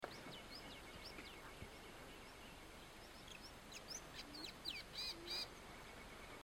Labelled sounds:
Rufous-banded Honeyeater (Conopophila albogularis)
- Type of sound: call
- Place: Middle Point, Litchfield Municipality, Northern Territory, Australia
- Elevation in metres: 20
- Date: 2017-04-10 14:45
- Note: Birds calling from a swamp next to a boardwalk